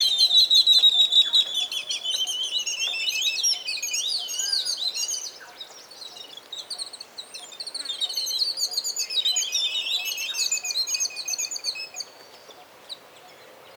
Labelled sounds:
Yellow-billed Babbler (Argya affinis)
- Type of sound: call
- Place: Tissamaharama, Hambantota, Southern Province, Sri Lanka
- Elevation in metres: 60
- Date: 2015-01-19 12:30